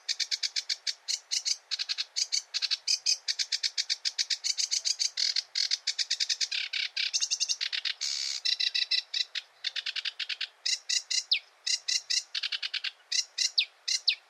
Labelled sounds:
Sedge Warbler (Acrocephalus schoenobaenus)
- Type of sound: song